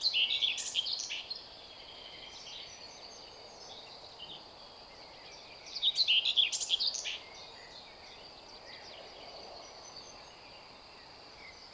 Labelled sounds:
Common Whitethroat (Curruca communis)